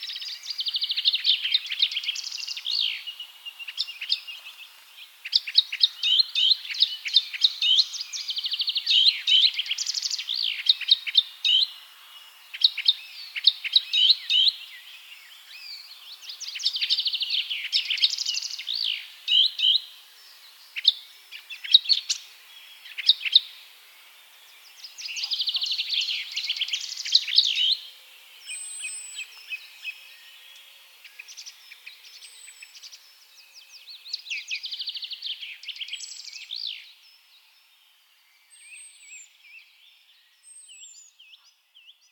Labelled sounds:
Eurasian Blackcap (Sylvia atricapilla)